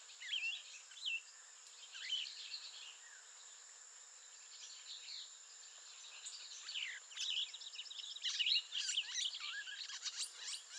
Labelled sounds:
Cassin's Vireo (Vireo cassinii)